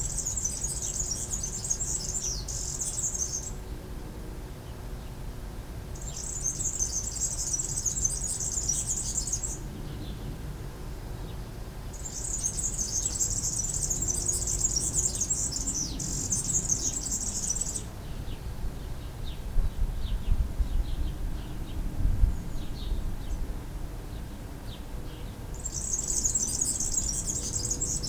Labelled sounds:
European Serin (Serinus serinus)
- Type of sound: song